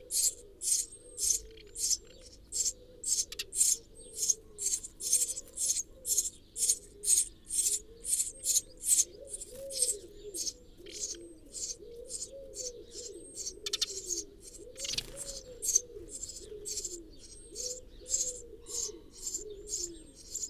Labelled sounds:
Eurasian Tree Sparrow (Passer montanus)